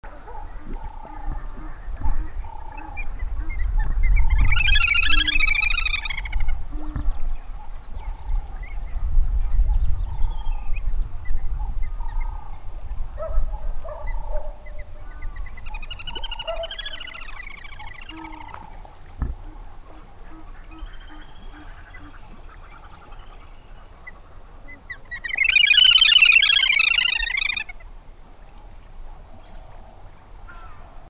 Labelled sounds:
Little Grebe (Tachybaptus ruficollis)
- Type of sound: song
- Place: Monte Christo, Joe's place, Namibia
- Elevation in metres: 1400
- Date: 2013-11-02 05:37
- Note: Four birds present on a small pond, a second also calling from a distance